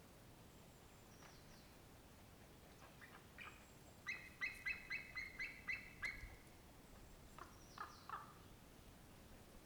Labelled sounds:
White-tailed Eagle (Haliaeetus albicilla)
- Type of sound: call
- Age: juvenile
- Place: Gmina Góra (near Radosław), górowski, Dolnośląskie, Poland
- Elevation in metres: 80
- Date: 2021-04-04 14:10
- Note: Small tree group in the small river valley surrounded by meadows. Bird sitting on the tall dead poplar tree. Recorder Zoom H1n. No edit